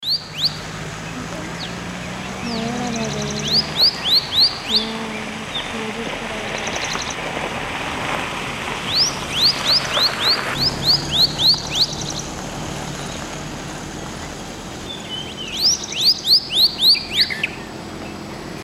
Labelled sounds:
Scarlet Minivet (Pericrocotus speciosus)
- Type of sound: call
- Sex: male
- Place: Kanha National Park, Balaghat, Madhya Pradesh, India
- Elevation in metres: 650
- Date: 2009-05-29 08:00